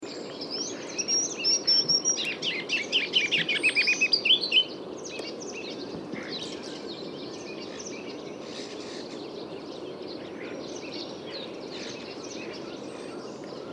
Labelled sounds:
Ruby-crowned Kinglet (Corthylio calendula)
- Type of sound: call, song
- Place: Bobelaine Sanctuary, Sutter County, California, United States
- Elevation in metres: 10
- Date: 2017-03-03 08:14
- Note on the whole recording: RCKIs, always arrive for the winter full of song, and begin singing again in spring before they leave, with song relatively rare in mid-winter